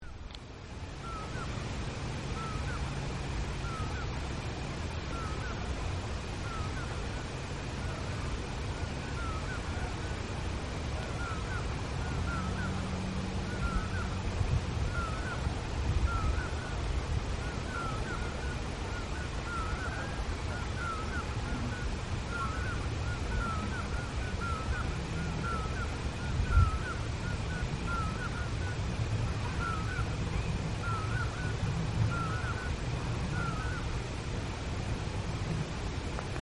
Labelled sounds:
Common Poorwill (Phalaenoptilus nuttallii)
- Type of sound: song
- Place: California (near Orange), Orange County, California, United States
- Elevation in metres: 170
- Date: 2017-06-10 20:24
- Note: I extracted the sound from a video. Surrounding vegetation was California buckwheat shrubs. One bird was calling earlier - IPA [wat-wat-wat] "what-what-what" - as it foraged in short hops among the shrubs, and presumably same bird crossed Santiago Creek Trail westward just to other side, already too dark to see the bird clearly (full moon day before). Moments later, 2-3 poorwills were singing on either side of the trail and that's when I started recording. Night temperature was cool to cold